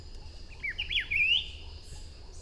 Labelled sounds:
Rufous-browed Peppershrike (Cyclarhis gujanensis)
- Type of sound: song
- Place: Asociación Ambiental Finca Cántaros, Costa Rica
- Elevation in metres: 1200
- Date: 2022-04-29 08:00